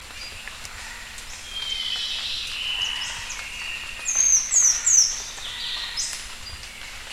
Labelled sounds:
White-eyed Stipplethroat (Epinecrophylla leucophthalma)
- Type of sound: song
- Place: Rio Cristalino Jungle Lodge, Mato Grosso, Brazil
- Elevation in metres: 200
- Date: 2005-07-26 08:30